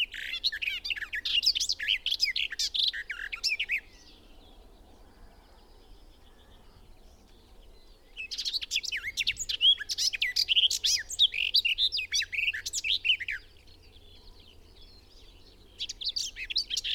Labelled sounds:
Garden Warbler (Sylvia borin)
- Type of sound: song